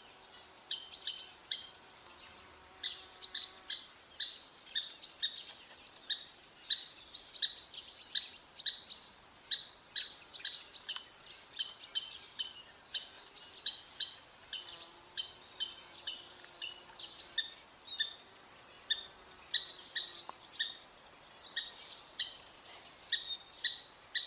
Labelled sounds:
Water Rail (Rallus aquaticus)
- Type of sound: alarm call